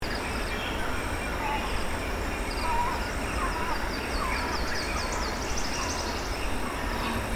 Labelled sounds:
Black-casqued Hornbill (Ceratogymna atrata)
- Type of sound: flight call
- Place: Lobeke National Park, Headquarters, Mambele, Cameroon
- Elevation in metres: 550
- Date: 2019-03-15 08:30